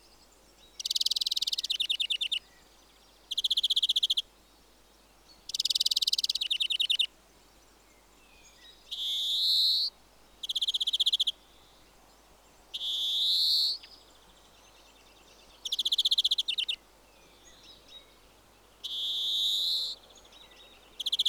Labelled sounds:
European Greenfinch (Chloris chloris)
- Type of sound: song